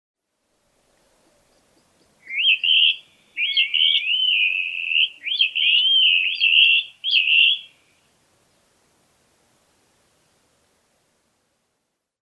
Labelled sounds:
Plumbeous Rail (Pardirallus sanguinolentus)
- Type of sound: duet, song
- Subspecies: sanguinolentus
- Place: Estancia El Potrero, Gualeguaychu, Entre Rios, Argentina
- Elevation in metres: 43